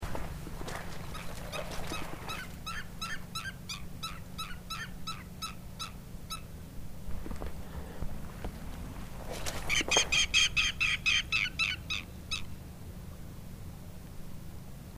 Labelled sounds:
Andean Lapwing (Vanellus resplendens)
- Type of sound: song
- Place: Abra Pampa, Cochinoca, Jujuy Province, Argentina
- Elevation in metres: 3500
- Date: 2013-01-20 12:00